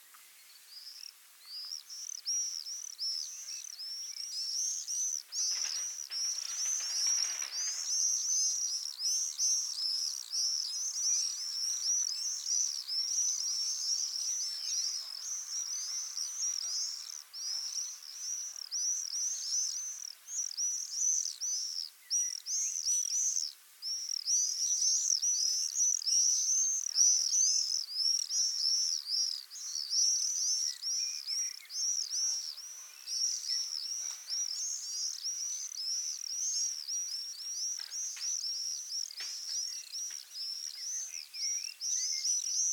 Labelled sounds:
Common Swift (Apus apus)
- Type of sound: call, flight call
- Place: Rodersdorf, Switzerland
- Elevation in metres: 380
- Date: 2022-06-20 21:51
- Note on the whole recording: calls of a dense flock (c. 20 ind) circling in the evening sky